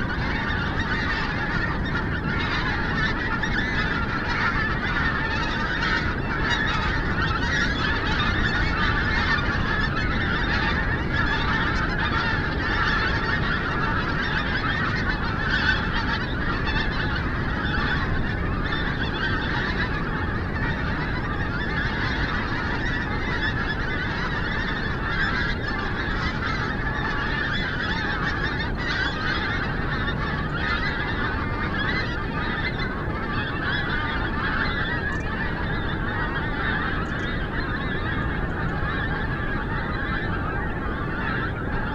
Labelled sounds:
Pink-footed Goose (Anser brachyrhynchus)